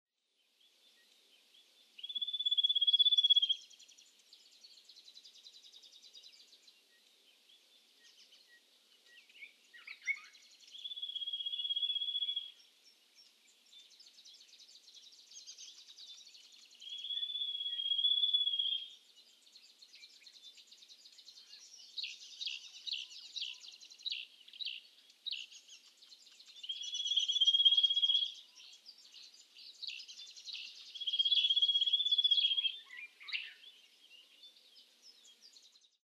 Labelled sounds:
Trilling Cisticola (Cisticola woosnami)
- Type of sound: song
- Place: Udekwa ranger station, Iringa, Tanzania
- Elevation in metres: 1200
- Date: 2011-10-31 06:28
- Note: Bird unseen. Habitat: dry open woodland